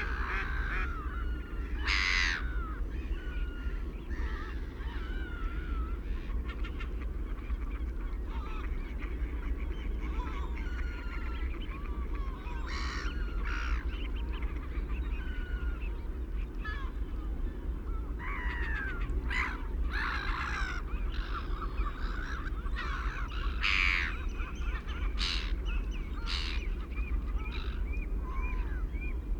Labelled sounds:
Black-headed Gull (Chroicocephalus ridibundus)